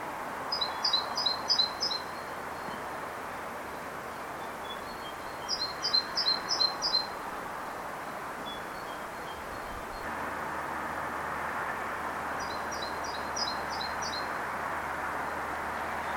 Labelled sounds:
Great Tit (Parus major)
- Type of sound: subsong
- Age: adult
- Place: Belca, Kranjska Gora, Jesenice, Slovenia
- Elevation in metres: 700
- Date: 2023-05-25 11:00
- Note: Parus major !!